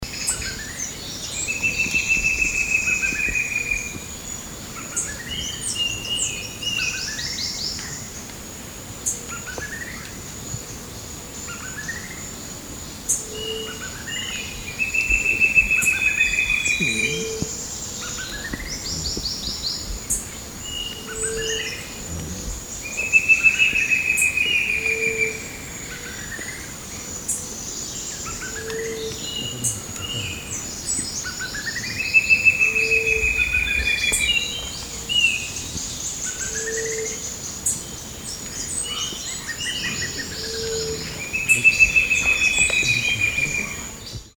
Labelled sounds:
Western Fire-eye (Pyriglena maura)
- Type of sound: song
- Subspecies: pacifica
- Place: Manabí: Reserva Lalo Loor, stream, Ecuador
- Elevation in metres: 75
- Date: 2023-10-23 06:47